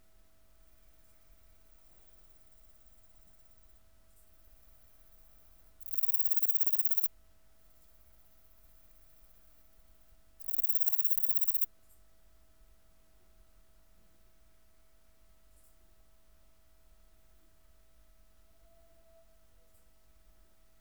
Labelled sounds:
Pyrenean Bush-cricket (Antaxius hispanicus)